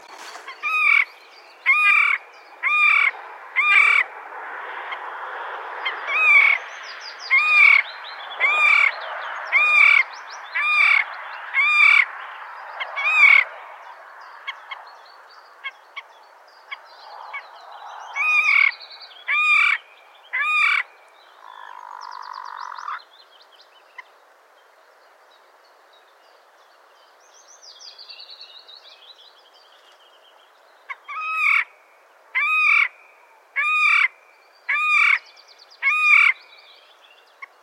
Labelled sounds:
Horned Grebe (Podiceps auritus)
- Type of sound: alarm call, call
- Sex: male
- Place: Harstad, Harstad, Troms, Norway
- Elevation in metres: 10
- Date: 2017-06-13 07:00
- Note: Telinga stereo, Zoom H5